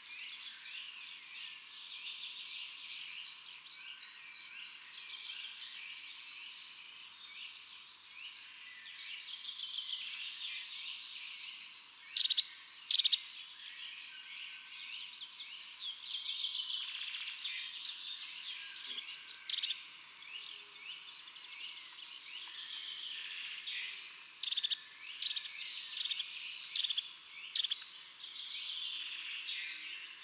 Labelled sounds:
European Crested Tit (Lophophanes cristatus)
- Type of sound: song